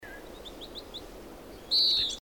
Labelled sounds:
Western Wood Pewee (Contopus sordidulus)
- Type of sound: call
- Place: Los Manzanos, Sierra San Pedro Martir, Baja California, Mexico
- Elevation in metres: 1700
- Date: 2006-05-08
- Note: twitter interaction call then a regular call